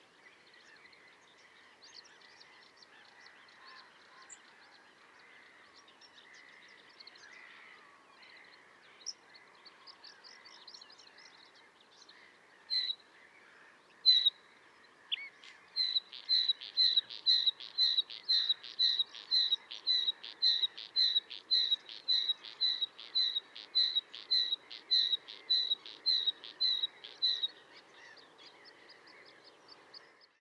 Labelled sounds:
Bluethroat (Luscinia svecica)
- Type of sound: song